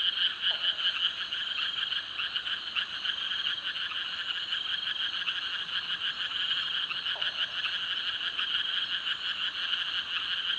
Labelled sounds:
Broad-palmed Frog (Litoria latopalmata)
- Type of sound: advertisement call